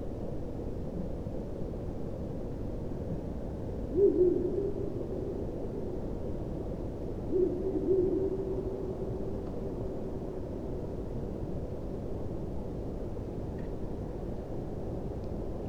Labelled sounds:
Ural Owl (Strix uralensis)
- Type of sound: song